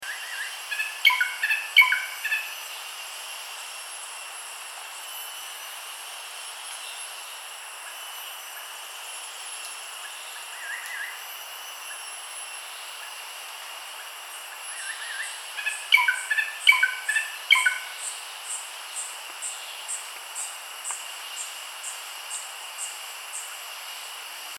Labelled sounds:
Greater Racket-tailed Drongo (Dicrurus paradiseus)
- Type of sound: song
- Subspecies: microlophus
- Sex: male
- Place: Tioman, road to Juara, Malaysia
- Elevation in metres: 280
- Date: 2013-09-29 09:47
- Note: The subspecies on Tioman is not really clear. Wells (Birds of the Thai-Malay Peninsula) discusses this in some detail